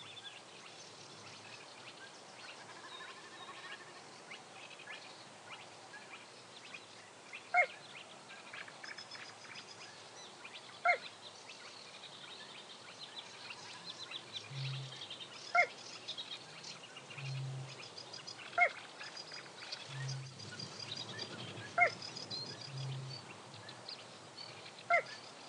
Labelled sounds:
Little Crake (Zapornia parva)
- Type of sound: song